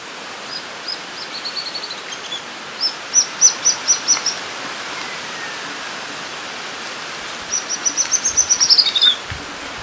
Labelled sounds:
Grey Elaenia (Myiopagis caniceps)
- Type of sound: song
- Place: Porto Franco, Maranhão Ecopousada Brasil, Brazil
- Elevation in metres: 280
- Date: 2019-07-14 10:02